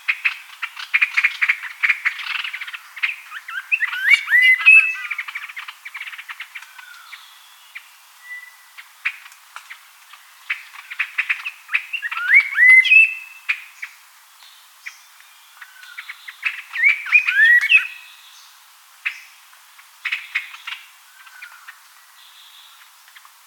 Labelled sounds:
Placid Greenbul (Phyllastrephus placidus)
- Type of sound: call